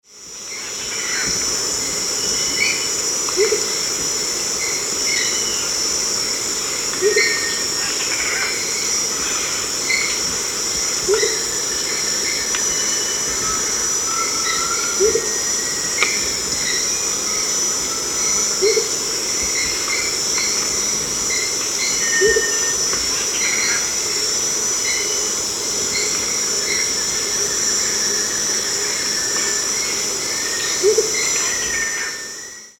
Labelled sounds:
Amazonian Motmot (Momotus momota)
- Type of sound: call
- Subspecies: microstephanus
- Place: Napo: Campococha area, Ecuador
- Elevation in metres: 640
- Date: 1995-12-27 17:00